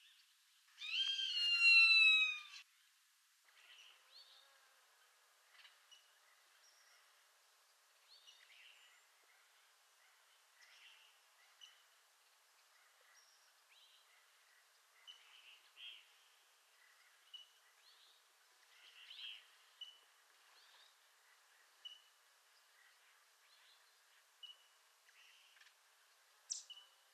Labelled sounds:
Zone-tailed Hawk (Buteo albonotatus)
- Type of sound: call